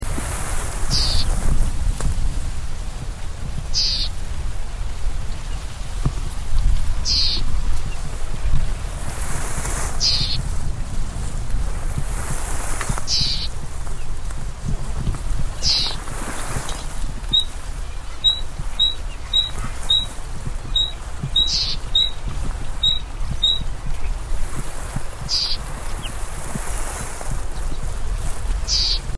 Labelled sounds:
Grass Wren (Cistothorus platensis)
- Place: Brazil Ribeirão Cristal, Cristalina-Goiás, Brazil
- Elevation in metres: 1020
- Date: 2009-06-11 16:50